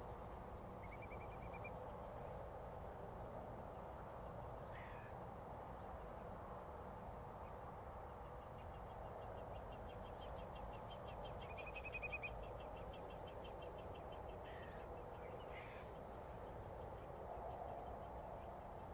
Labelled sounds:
Eurasian Whimbrel (Numenius phaeopus)
- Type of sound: flight call